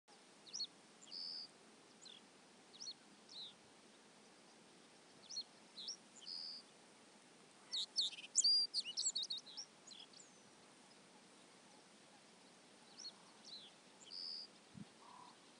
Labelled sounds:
Common Reed Bunting (Emberiza schoeniclus)
- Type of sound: song
- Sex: male
- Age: adult
- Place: Bafra, Samsun, Turkey
- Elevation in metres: 0
- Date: 2021-04-20 08:30